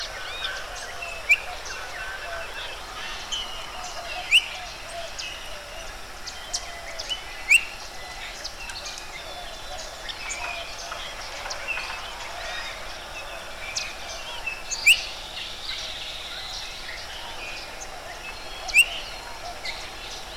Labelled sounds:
Baltimore Oriole (Icterus galbula)
- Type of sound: call
- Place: Puerto Arista, Chiapas, Mexico
- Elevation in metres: 0
- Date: 2001-03-17 07:00
- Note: ID certainty 100%. (Archiv. tape 123 side B track 19 seq. A)